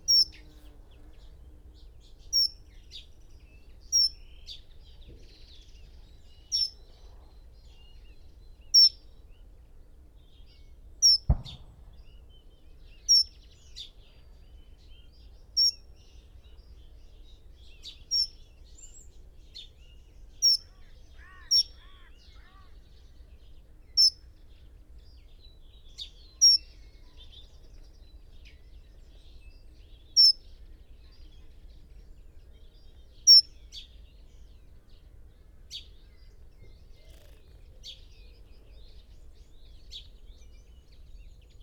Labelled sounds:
Dunnock (Prunella modularis)
- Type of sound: call